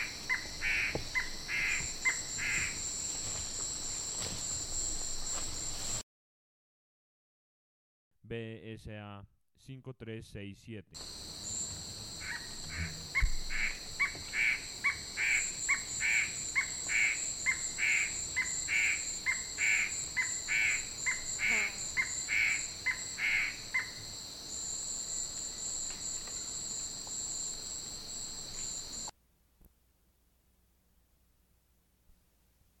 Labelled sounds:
Grey Antbird (Cercomacra cinerascens)